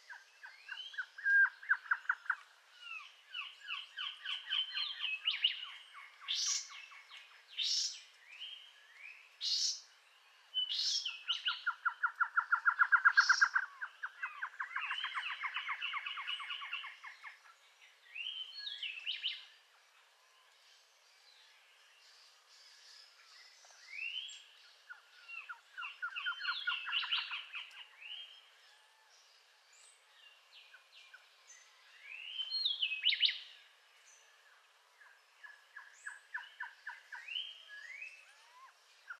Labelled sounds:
Citreoline Trogon (Trogon citreolus)